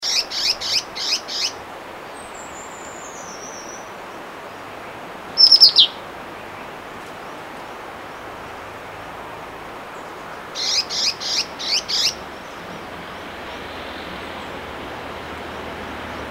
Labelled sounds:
Whiskered Yuhina (Yuhina flavicollis)
- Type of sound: call
- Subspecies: flavicollis
- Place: Sengor, Bhutan
- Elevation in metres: 3000
- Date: 2012-11-17 13:30